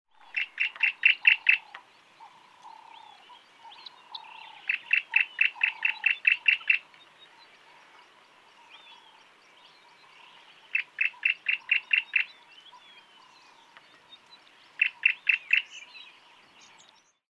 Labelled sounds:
Bar-throated Apalis (Apalis thoracica)
- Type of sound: song
- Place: Bontebok National Park, Swellendam, Western Cape, South Africa
- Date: 2017-09-29 08:00